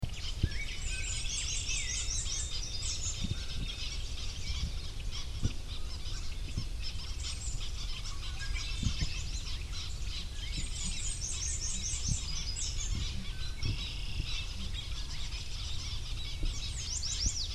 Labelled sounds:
American Yellow Warbler (Setophaga aestiva)
- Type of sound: song
- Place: Wood Buffalo (near Fort McMurray), Division No. 16, Alberta, Canada
- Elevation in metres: 260
- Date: 2013-06-01 04:30